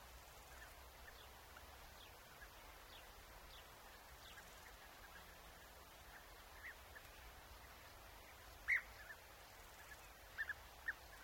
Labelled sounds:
European Bee-eater (Merops apiaster)